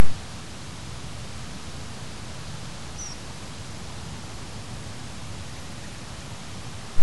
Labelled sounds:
Tree Pipit (Anthus trivialis)
- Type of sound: nocturnal flight call
- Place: Ireland (near Ballyvoge), Cork, County Cork, Ireland
- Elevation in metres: 50
- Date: 2021-09-11 03:00